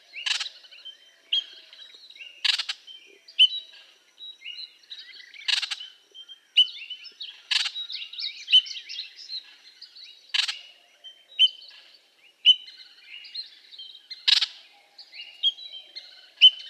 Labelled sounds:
Streak-backed Oriole (Icterus pustulatus)
- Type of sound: dawn song